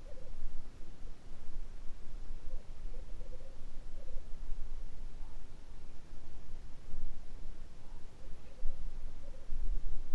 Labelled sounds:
Black Grouse (Lyrurus tetrix)